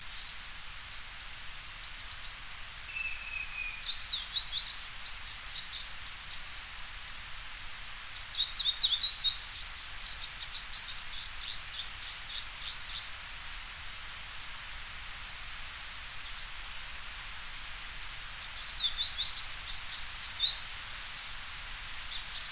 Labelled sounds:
Golden-crowned Warbler (Basileuterus culicivorus)
- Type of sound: call, song
- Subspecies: hypoleucus
- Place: Serra da Canastra, Minas Gerais, Brazil
- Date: 2004-08-02 08:30
- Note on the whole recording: ID certainty 100%. (Archiv. tape 329 side A track 34 seq. A)